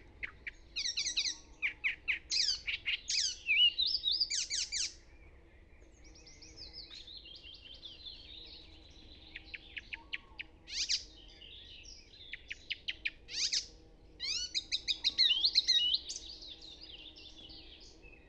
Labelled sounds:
Icterine Warbler (Hippolais icterina)